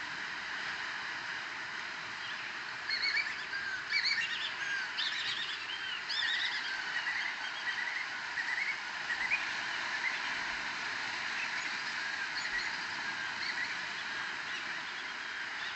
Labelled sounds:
Barolo Shearwater (Puffinus baroli)